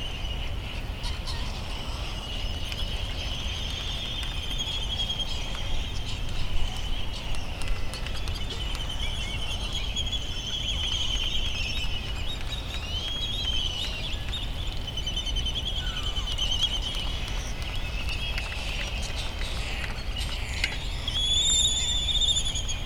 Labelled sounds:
Laysan Albatross (Phoebastria immutabilis)